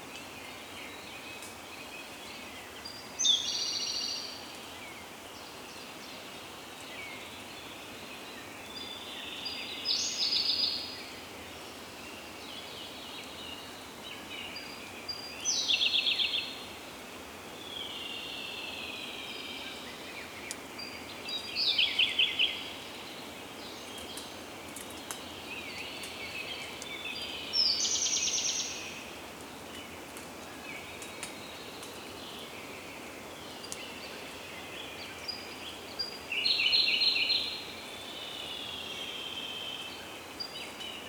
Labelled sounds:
Siberian Blue Robin (Larvivora cyane)